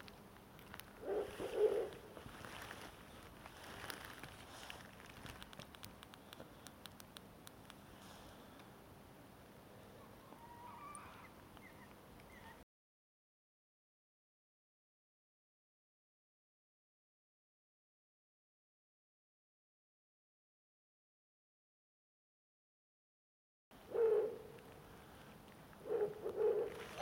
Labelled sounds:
Ural Owl (Strix uralensis)
- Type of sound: song